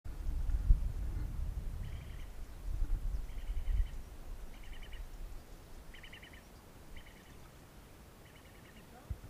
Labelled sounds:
Iberian Green Woodpecker (Picus sharpei)
- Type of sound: flight call
- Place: ruta del agua, guillena, sevilla, andalucía, Spain
- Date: 2015-03-03
- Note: Mediterranean forest with quercus Spp., Olea Europaea and another species. Bosque mediterráneo de pinos, encinas y acebuches con matorral de jara y otras especies